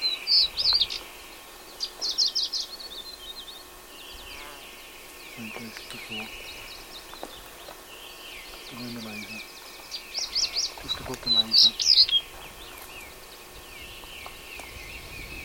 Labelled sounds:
White-bellied Redstart (Luscinia phaenicuroides)
- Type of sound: song